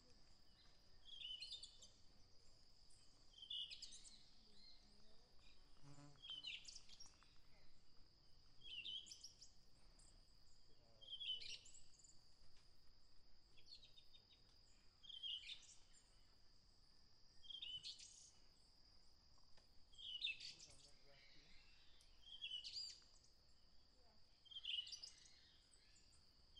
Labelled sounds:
Glossy-black Thrush (Turdus serranus)
- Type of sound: song